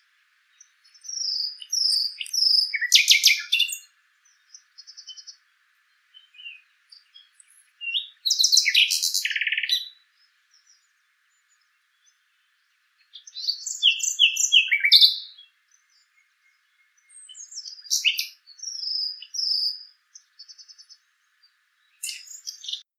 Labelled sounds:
Common Nightingale (Luscinia megarhynchos)
- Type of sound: song